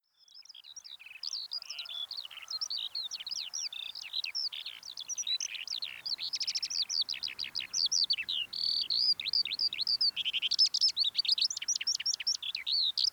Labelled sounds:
Eurasian Skylark (Alauda arvensis)
- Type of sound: song
- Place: Ludwigsburg (near Eberdingen), Stuttgart, Baden-Württemberg, Germany
- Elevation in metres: 360
- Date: 2019-03-31 12:25